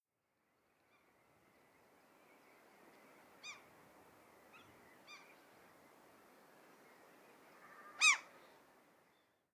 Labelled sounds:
Common Gull (Larus canus)
- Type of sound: call
- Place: Oosterend NH, Oosterweg-Zwinweg (near Oosterend), Texel, Noord-Holland, Netherlands
- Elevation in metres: 0
- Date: 2017-05-06 05:00